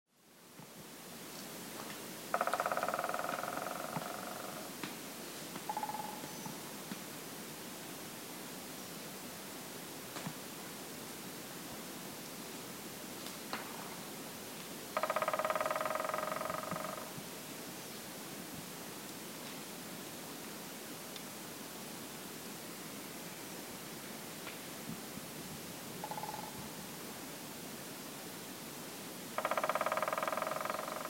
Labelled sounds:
Guayaquil Woodpecker (Campephilus gayaquilensis)
- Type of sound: drum
- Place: Reserva Natural La Ceiba (Zapotillo - Loja) Cabeza de Toro, Ecuador
- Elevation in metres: 460
- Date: 2014-09-04 08:00